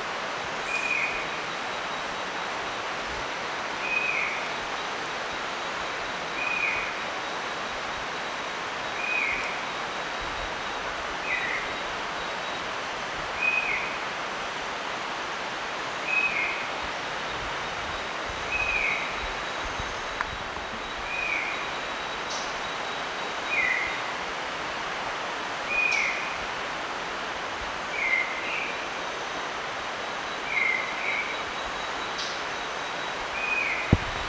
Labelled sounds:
White-chested Alethe (Chamaetylas fuelleborni)
- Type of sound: call